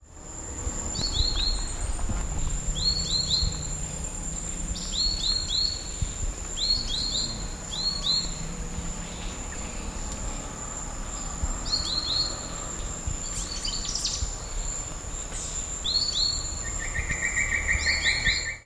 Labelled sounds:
Plumbeous Euphonia (Euphonia plumbea)
- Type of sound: song
- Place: Rio Grande forest reserve, Bolívar, Venezuela
- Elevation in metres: 160
- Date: 2012-05-22 00:00